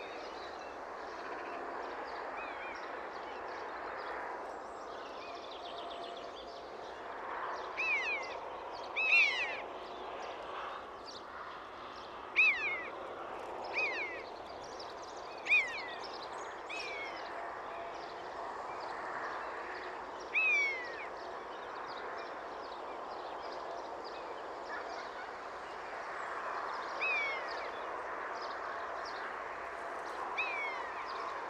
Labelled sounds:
Common Buzzard (Buteo buteo)
- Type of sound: call